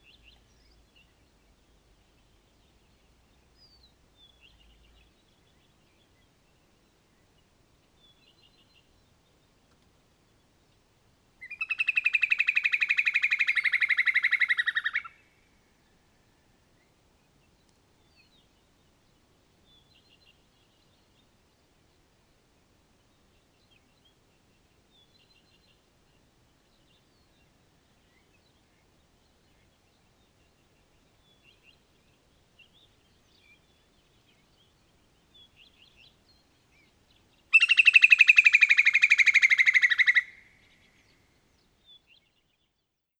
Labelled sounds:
Eurasian Whimbrel (Numenius phaeopus)
- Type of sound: call